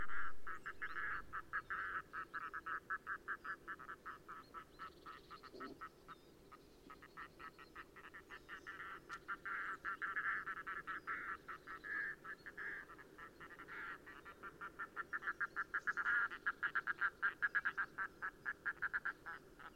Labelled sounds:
Red-throated Loon (Gavia stellata)
- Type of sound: flight call
- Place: Hällägern, Väasterbotten., Sweden
- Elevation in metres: 50
- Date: 2012-08-01
- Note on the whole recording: Commonly flew over calling at dawn and dusk